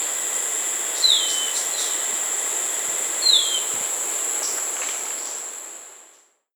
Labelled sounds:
Golden-faced Tyrannulet (Zimmerius chrysops)
- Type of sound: call
- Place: Nuevo Mundo, Resguardo Indígena Jardín de la Sierra, Orito, Putumayo, Colombia
- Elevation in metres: 1200
- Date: 2019-01-03 11:00